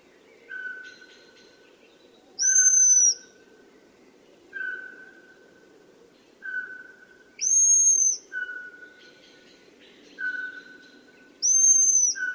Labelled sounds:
Eurasian Pygmy Owl (Glaucidium passerinum)